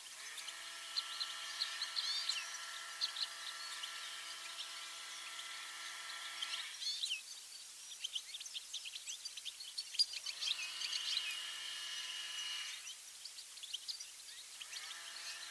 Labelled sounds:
European Goldfinch (Carduelis carduelis)